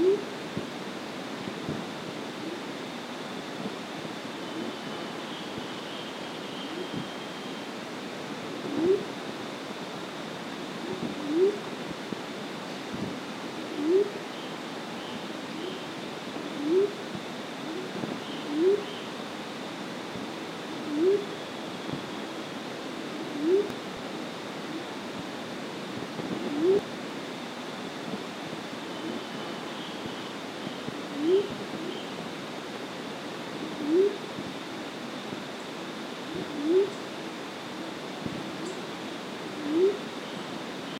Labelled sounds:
Red-eared Fruit Dove (Ptilinopus fischeri)
- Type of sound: song